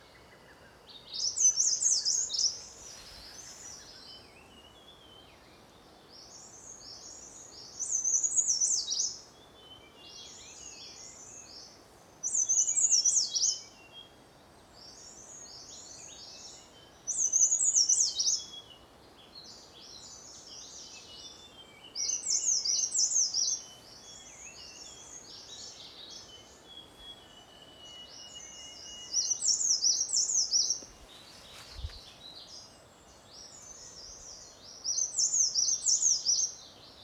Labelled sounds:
Kloss's Leaf Warbler (Phylloscopus ogilviegranti)
- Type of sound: song
- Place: Dashiba, Longcanggou, Ya'an, Sichuan, China
- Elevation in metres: 1500
- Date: 2022-06-10 9:17